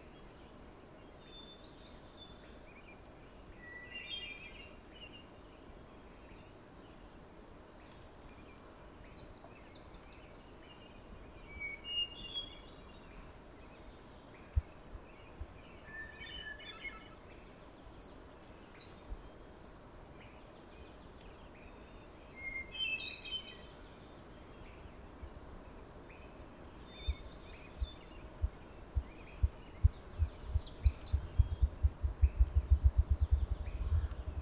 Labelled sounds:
Ruffed Grouse (Bonasa umbellus)
- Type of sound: drumming